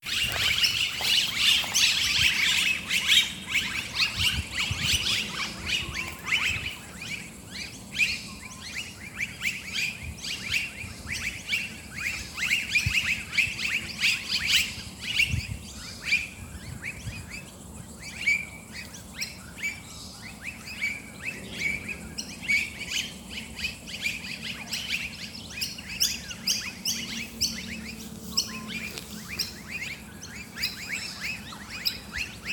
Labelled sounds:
Blue-faced Honeyeater (Entomyzon cyanotis)
- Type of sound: call
- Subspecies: cyanotis
- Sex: female, male
- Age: adult, juvenile
- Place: Aspley, Brisbane City, Queensland, Australia
- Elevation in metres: 30
- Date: 2020-11-27 07:30
- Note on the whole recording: flock noisily interacting